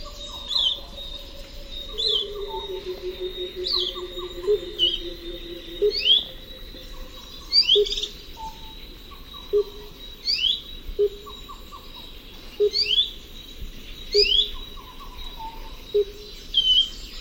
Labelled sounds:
Malagasy White-eye (Zosterops maderaspatanus)
- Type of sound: call
- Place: Alaotra-Mangoro, Toamasina Province, Madagascar
- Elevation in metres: 1100
- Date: 2017-11-08 08:00